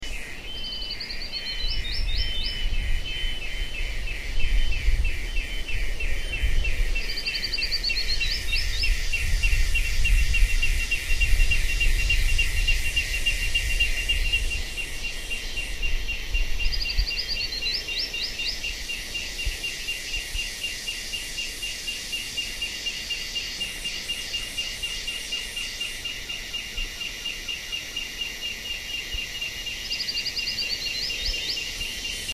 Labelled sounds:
Tropical Gnatcatcher (Polioptila plumbea)
- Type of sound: song
- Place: Araripe, Ceará, Brazil
- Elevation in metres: 850
- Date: 2011-11-16 09:00